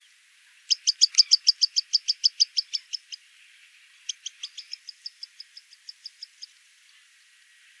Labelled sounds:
Zitting Cisticola (Cisticola juncidis)
- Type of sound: flight call
- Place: Grosseto, Provincia di Grosseto, Toscana, Italy
- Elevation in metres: 0
- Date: 2016-01-31 05:30